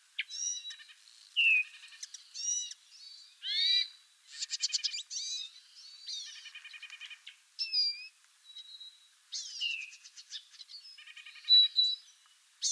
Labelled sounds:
Hermit Thrush (Catharus guttatus)